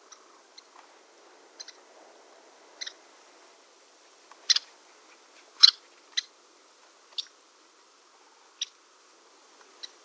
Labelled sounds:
Red-necked Phalarope (Phalaropus lobatus)
- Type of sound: call
- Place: Allaikhovsky District, Sakha Republic, Russian Federation
- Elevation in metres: 10
- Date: 2017-07-08 16:30